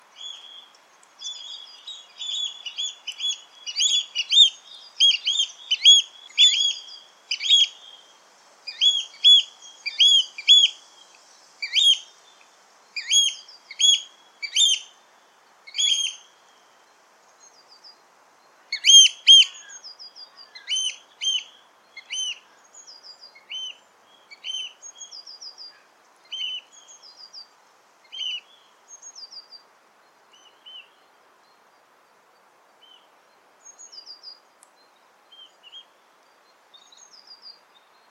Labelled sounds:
Eurasian Oystercatcher (Haematopus ostralegus)
- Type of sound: flight call
- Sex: female, male
- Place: Genneper Parken, Eindhoven, Noord-Brabant, Netherlands
- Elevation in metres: 20
- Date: 2024-02-29 11:15